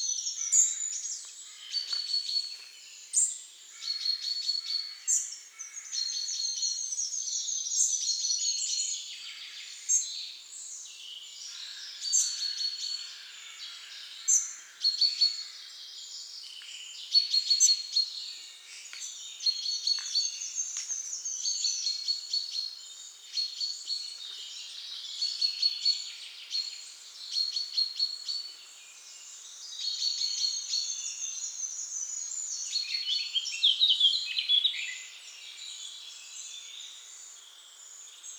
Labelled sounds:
Spotted Flycatcher (Muscicapa striata)
- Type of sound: song